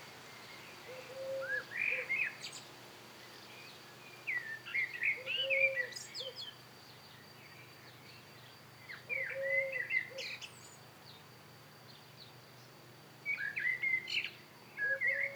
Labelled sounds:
Common Blackbird (Turdus merula)
- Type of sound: song